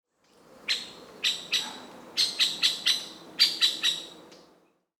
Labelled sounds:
Middle Spotted Woodpecker (Dendrocoptes medius)
- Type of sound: call
- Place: L'âne qui vole (near Cordes-sur-Ciel), Tarn, Occitanie, France
- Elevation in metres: 180
- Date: 2022-09-13 07:55